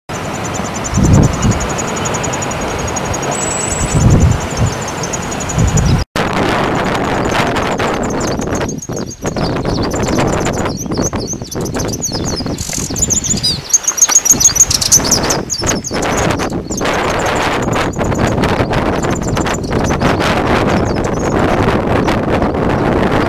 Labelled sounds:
Broad-tailed Grassbird (Schoenicola platyurus)
- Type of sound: display calling
- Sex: male
- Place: Pune, Pune, Maharashtra, India
- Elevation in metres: 1300
- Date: 2014-06-28 09:30
- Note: Presumably this first photographic record from Pune region